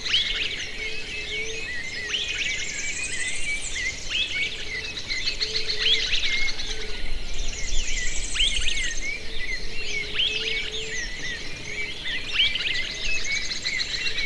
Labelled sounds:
Streaked Flycatcher (Myiodynastes maculatus)
- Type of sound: dawn song